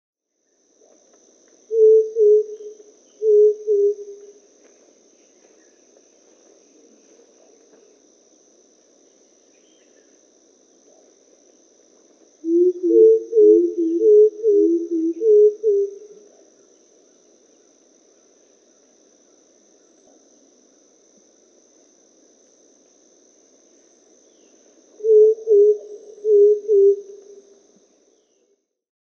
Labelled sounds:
Green-billed Coucal (Centropus chlororhynchos)
- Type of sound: song
- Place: Kudawa area, Sri Lanka
- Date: 2016-03-31 8:00